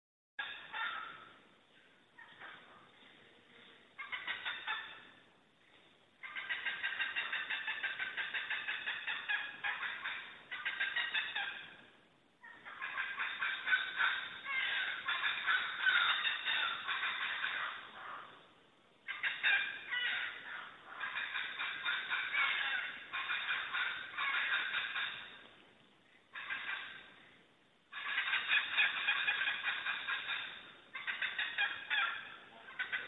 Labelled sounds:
Red-throated Caracara (Ibycter americanus)
- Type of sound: song
- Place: Mitu, Vaupes, Colombia
- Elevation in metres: 170
- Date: 2014-09-30 10:10